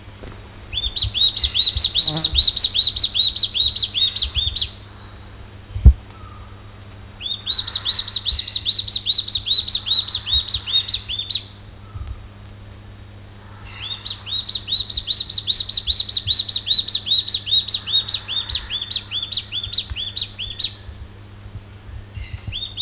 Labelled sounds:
Spot-backed Antbird (Hylophylax naevius)
- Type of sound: song
- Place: Cocha Cashu Biological Station, Manu National Park, Peru
- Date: 2001-09-16
- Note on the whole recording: Response to playback. Bird approached on playback. long series in response to playback. Habitat: Evergreen lowland forest, Flood plain forest. Ref: CC8A420